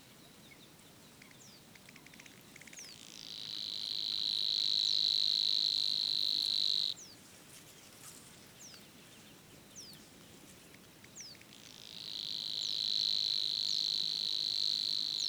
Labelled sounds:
Savi's Warbler (Locustella luscinioides)
- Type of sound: song